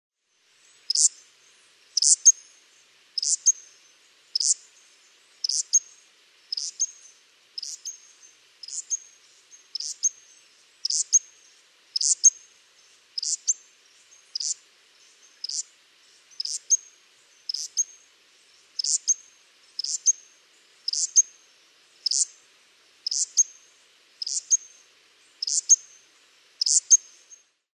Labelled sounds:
Lesser Violetear (Colibri cyanotus)
- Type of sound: song
- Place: San Antonio area, Perija, Cesar, Colombia
- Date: 2021-11-09 11:30